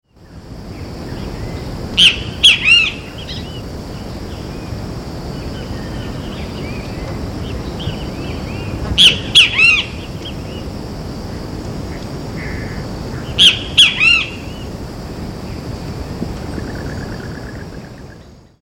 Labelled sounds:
Great Kiskadee (Pitangus sulphuratus)
- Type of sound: call
- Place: Rio Salobra, Miranda, Mato Grosso do Sul State, Brazil
- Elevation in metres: 120
- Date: 1992-08-08 09:00
- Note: birds near the river